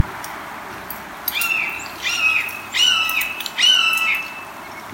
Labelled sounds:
Red-shouldered Hawk (Buteo lineatus)
- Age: adult
- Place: Broad Meadow Brook Audubon Sanctuary, Worcester County, Massachusetts, United States
- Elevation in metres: 140
- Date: 2019-12-18 10:00
- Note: Adult perched at mature tree canopy, calling out for more than five minutes. The hawk was above flocks of mixed passerines. Very calm weather, after a snow storm on the previous day. 26F, clear, 5mph N wind. Lots of open water